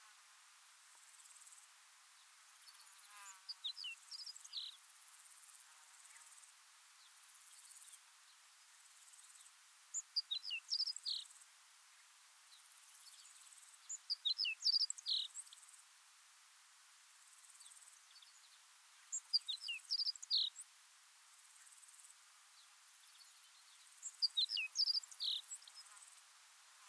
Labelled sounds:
Meadow Bunting (Emberiza cioides)
- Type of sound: song